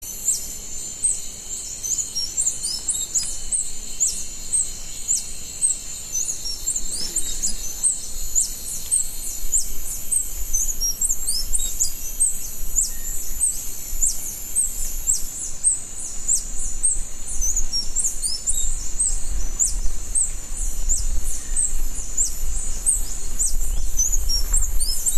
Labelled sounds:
Stripe-throated Hermit (Phaethornis striigularis)
- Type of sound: call, song
- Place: El Paujil ProAves Reserve, Santander, Colombia
- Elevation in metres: 190
- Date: 2013-01-29 11:00
- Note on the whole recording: Song from a bird at a lek